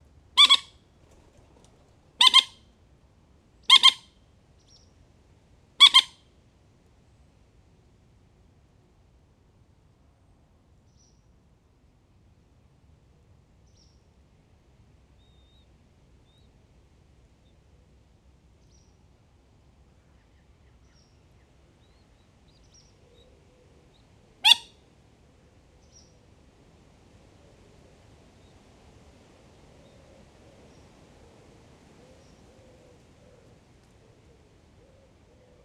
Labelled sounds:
Common Moorhen (Gallinula chloropus)
- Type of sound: alarm call
- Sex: female
- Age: adult
- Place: Hessay, York, England, United Kingdom
- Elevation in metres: 20
- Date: 2023-08-19 07:30
- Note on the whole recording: alarm call, cause unknown, adult female (colour ring F00); unmodified recording